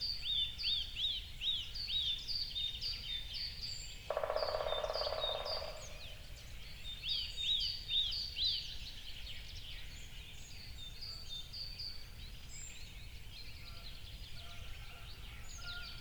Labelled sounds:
Black Woodpecker (Dryocopus martius)
- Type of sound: drumming